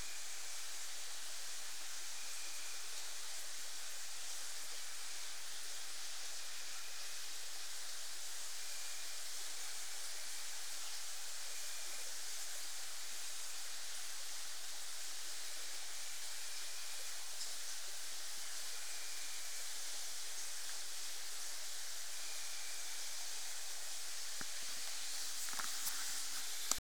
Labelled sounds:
Akarnanika Greek Bush-cricket (Parnassiana nigromarginata)
- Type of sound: calling song